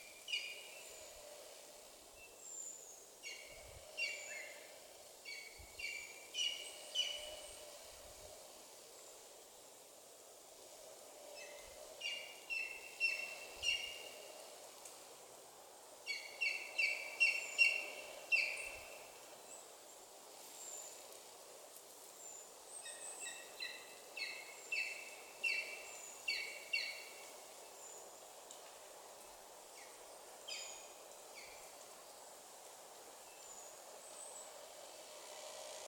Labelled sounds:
Lesser Spotted Eagle (Clanga pomarina)